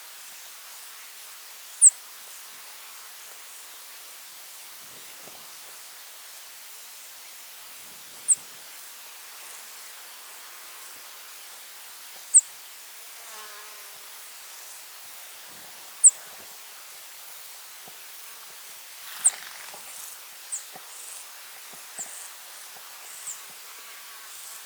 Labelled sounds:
Rock Bunting (Emberiza cia)
- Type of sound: call, flight call
- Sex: male
- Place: Valleraugue, Gard, Occitanie, France
- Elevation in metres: 1400
- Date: 2017-07-14 10:00